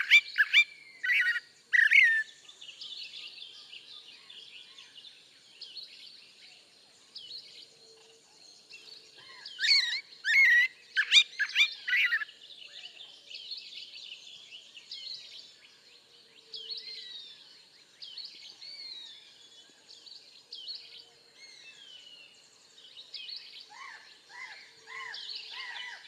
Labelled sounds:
Rufous-backed Thrush (Turdus rufopalliatus)
- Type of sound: song